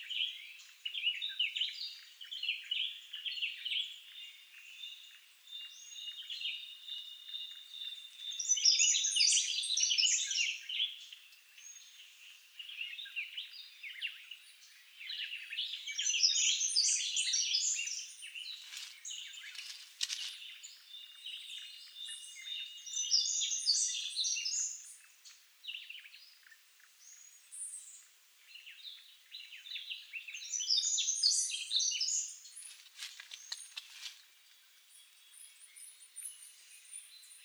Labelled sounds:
Rufous-browed Wren (Troglodytes rufociliatus)
- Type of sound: song